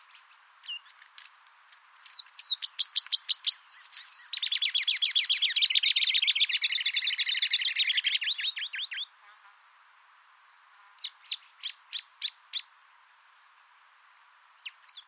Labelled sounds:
Rufous-eared Brushfinch (Atlapetes rufigenis)
- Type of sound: call, song
- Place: Huascaran NP, E side Abra Portachuelo, Ancash dept., Peru
- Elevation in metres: 4200
- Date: 2015-06-13 08:30